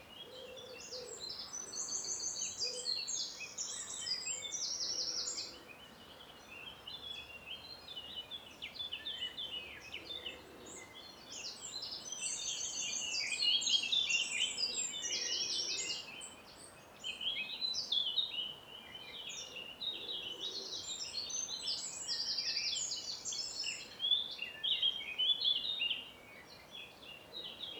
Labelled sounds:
Common Wood Pigeon (Columba palumbus)
- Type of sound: song